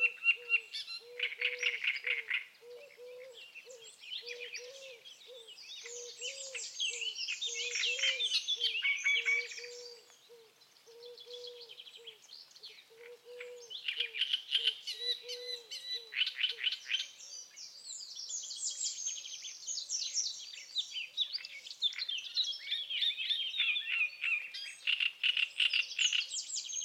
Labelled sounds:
Great Reed Warbler (Acrocephalus arundinaceus)
- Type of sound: song